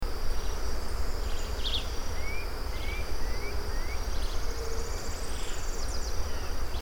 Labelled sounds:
Planalto Tyrannulet (Phyllomyias fasciatus)
- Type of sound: song
- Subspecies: brevirostris
- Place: Forestal Belga (Cruce Caballero), San Pedro, Misiones, Argentina
- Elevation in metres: 420
- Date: 2019-10-11 10:00
- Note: BLL515-10 "AVES ARGENTINAS/AOP Inventario Fauna"